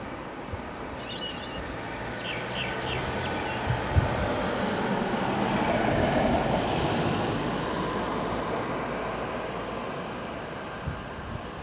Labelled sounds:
Common Myna (Acridotheres tristis)